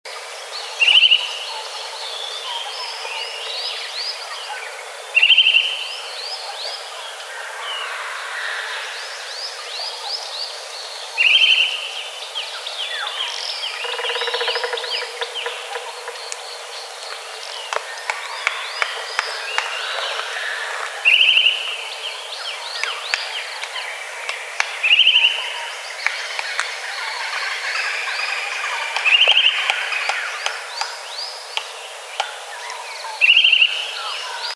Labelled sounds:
Burmese Nuthatch (Sitta neglecta)
- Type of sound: song
- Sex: male
- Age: adult
- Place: Yok Don National Park, Đắk Lắk, Vietnam
- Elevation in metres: 190
- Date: 2023-03-15 06:30